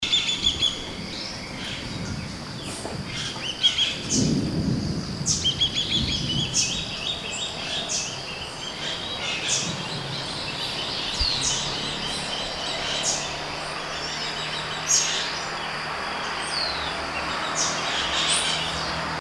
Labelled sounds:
Swallow-tailed Kite (Elanoides forficatus)
- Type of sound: call
- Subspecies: yetapa
- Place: Estación Biológica Las Cruces, San Vito de Coto Brus, Puntarenas, Costa Rica
- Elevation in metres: 1200
- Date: 2012-07-05